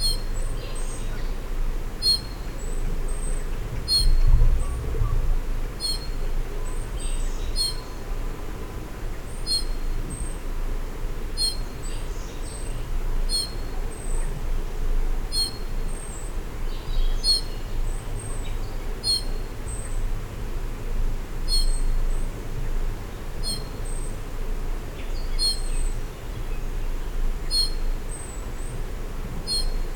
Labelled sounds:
Brown-backed Solitaire (Myadestes occidentalis)